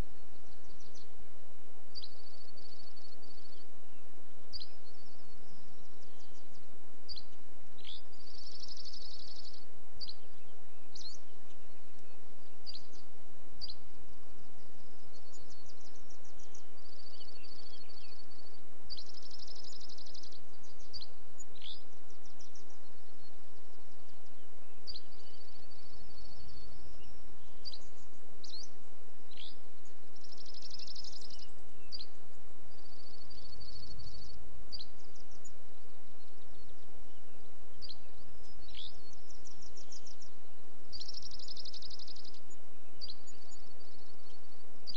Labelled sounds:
American Dusky Flycatcher (Empidonax oberholseri)
- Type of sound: song